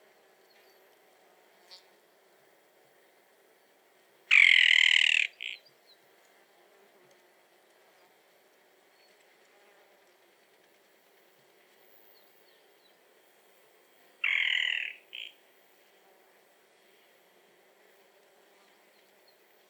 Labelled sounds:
Spotted Nutcracker (Nucifraga caryocatactes)
- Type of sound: call
- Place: Hornisgrinde, Ortenaukreis, Baden-Württemberg, Germany
- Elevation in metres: 1200
- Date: 2018-08-28 10:25